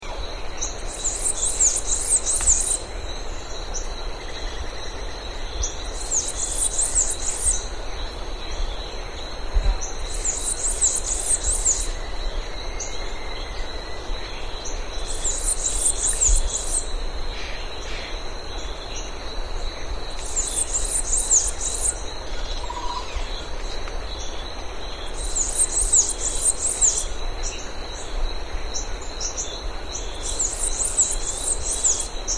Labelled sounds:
Bananaquit (Coereba flaveola)
- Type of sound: song
- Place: Old rd Cochabamba - V. Tunari, Camp 5; Carrasco NP, Cochabamba, Bolivia
- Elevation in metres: 700
- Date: 1996-09-06 7:05